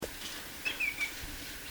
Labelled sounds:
Lesser Yellowlegs (Tringa flavipes)
- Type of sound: call
- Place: Fareham District (near Titchfield), Hampshire, England, United Kingdom
- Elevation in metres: 10
- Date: 2014-09-19 16:30
- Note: extracted from a video